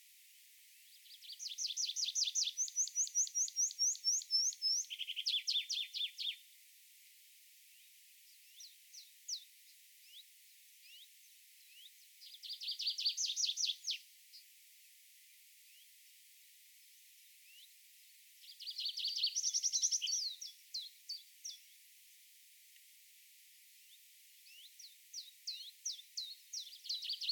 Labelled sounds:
Tree Pipit (Anthus trivialis)
- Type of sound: flight call, song
- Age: adult
- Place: Ger, Pyrénées-Atlantiques, Aquitaine, France
- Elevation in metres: 420
- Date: 2016-04-09 10:00
- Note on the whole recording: Sings, posed on a branch, or during parades in the air